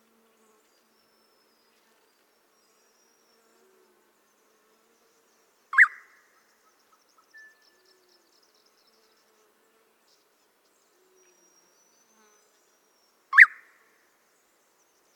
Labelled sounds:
Grey Shrikethrush (Colluricincla harmonica)
- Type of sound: call